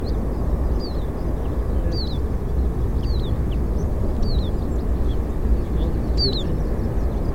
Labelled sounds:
Eurasian Siskin (Spinus spinus)
- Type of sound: flight call
- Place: Great Britain, North Yorkshire, England, United Kingdom
- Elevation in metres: 40
- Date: 2021-03-30 07:30